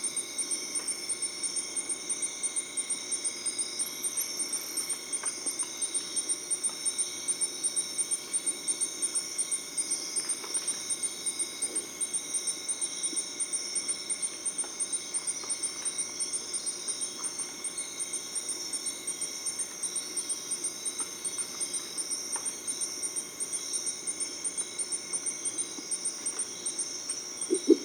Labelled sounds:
Spectacled Owl (Pulsatrix perspicillata)
- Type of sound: song